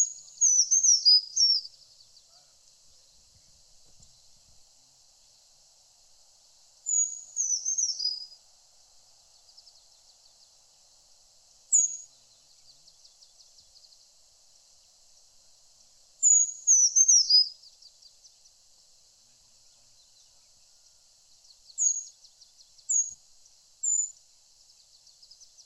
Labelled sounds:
Brown Creeper (Certhia americana)
- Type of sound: song